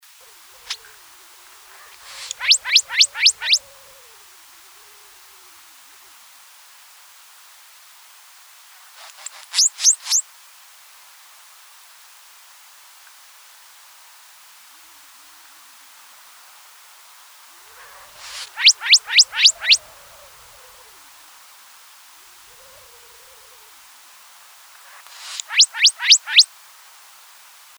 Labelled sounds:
Tit-like Dacnis (Xenodacnis parina)
- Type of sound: song
- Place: Parque Nacional Cajas, Azuay, Ecuador
- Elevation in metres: 3900
- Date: 2001-09-21 14:30